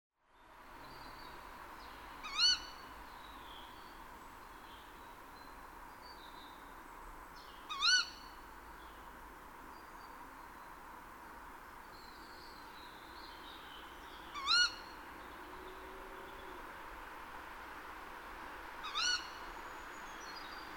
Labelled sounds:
Tawny Owl (Strix aluco)
- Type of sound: call
- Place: Tuin Rijmenam, Antwerpen, Vlaanderen, Belgium
- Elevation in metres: 10
- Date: 2021-03-02 05:30